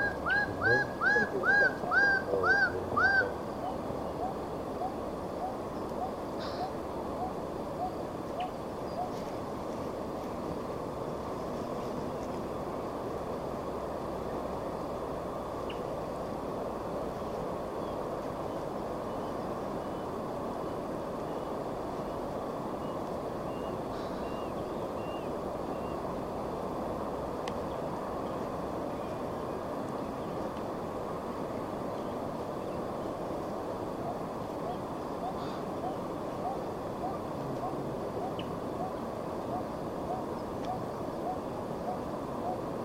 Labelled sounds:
Mountain Honeyeater (Microptilotis orientalis)
- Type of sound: call